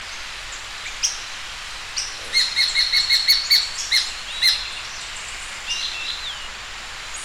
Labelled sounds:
Black-billed Treehunter (Thripadectes melanorhynchus)
- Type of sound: song
- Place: Ministerio road, Napo, Ecuador
- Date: 2006-02-16 08:00
- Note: ID certainty 100%. (Archiv. tape 192 side A track 45 seq. A)